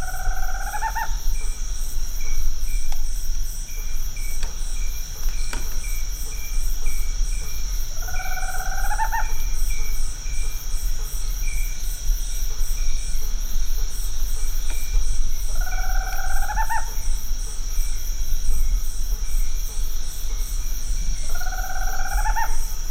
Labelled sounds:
Tropical Screech Owl (Megascops choliba)
- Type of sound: song